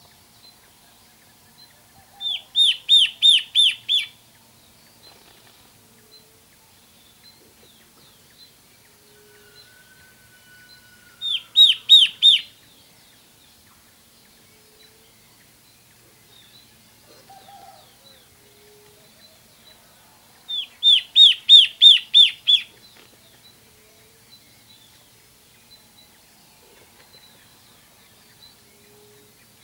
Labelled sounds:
Slender Antbird (Rhopornis ardesiacus)
- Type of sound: song
- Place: Boa Nova dry area, Bahia, Brazil
- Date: 2004-02-04 05:45
- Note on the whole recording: ID certainty 100%. (Archiv. tape 306 side B track 11 seq. A)